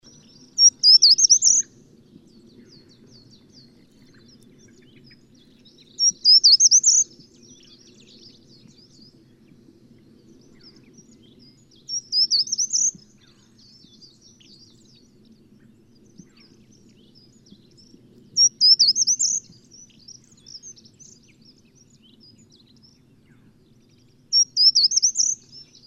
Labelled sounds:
Short-toed Treecreeper (Certhia brachydactyla)
- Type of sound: call, song
- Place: Coll de Pal, Bagà, Catalunya, Spain
- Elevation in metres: 1900
- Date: 2019-05-01 09:30